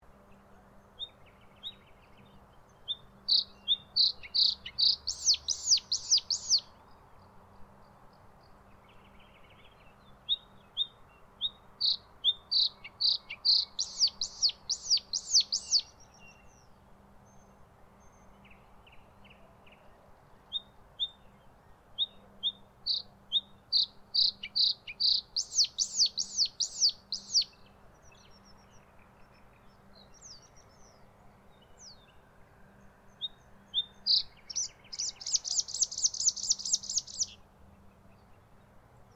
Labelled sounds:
Bluethroat (Luscinia svecica)
- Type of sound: song
- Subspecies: cyanecula
- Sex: male
- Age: adult
- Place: Gmina Czarna (near Grabiny), Dębica County, Podkarpackie Voivodeship, Poland
- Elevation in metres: 180
- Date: 2023-04-23 04:00